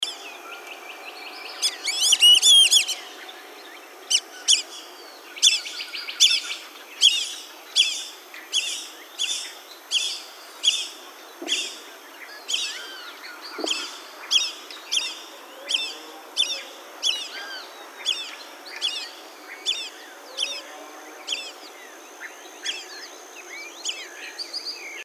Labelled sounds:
Black-bellied Whistling Duck (Dendrocygna autumnalis)
- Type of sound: flight call
- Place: La Paz, Departamento de La Paz, Honduras
- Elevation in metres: 600
- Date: 2020-07-25 07:30